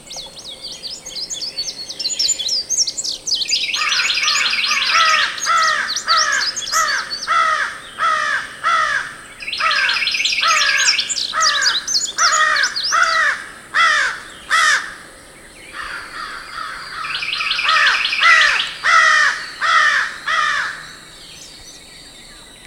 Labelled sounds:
American Crow (Corvus brachyrhynchos)
- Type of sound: call
- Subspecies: paulus
- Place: Cottonton, Russell County, Alabama, United States
- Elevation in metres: 80
- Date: 2016-04-30 09:00